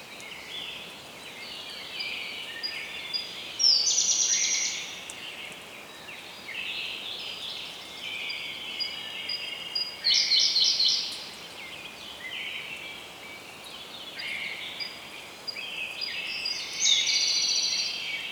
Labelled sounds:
Siberian Blue Robin (Larvivora cyane)